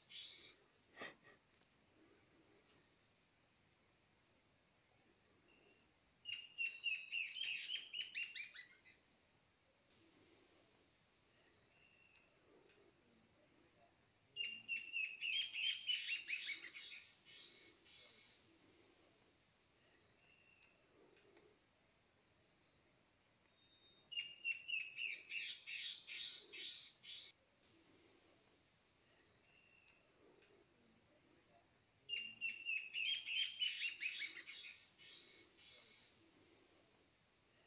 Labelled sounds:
Imeri Warbling Antbird (Hypocnemis flavescens)
- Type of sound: song